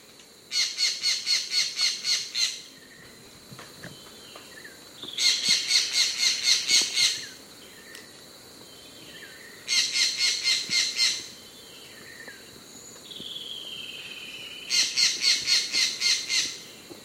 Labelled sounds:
Green Jay (Cyanocorax luxuosus)
- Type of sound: call
- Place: Calakmul Municipality, Campeche, Mexico
- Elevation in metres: 190
- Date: 2016-08-18 09:30